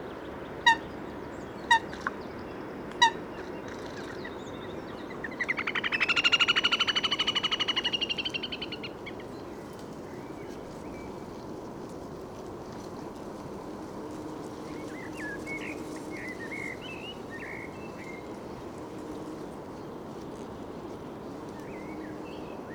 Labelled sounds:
Little Grebe (Tachybaptus ruficollis)
- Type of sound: song
- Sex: male
- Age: adult
- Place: Lektorsstigen (near Stockholm), Stockholm Municipality, Stockholms län, Sweden
- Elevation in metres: 20
- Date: 2023-04-30 09:30
- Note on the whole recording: Display on breeding territory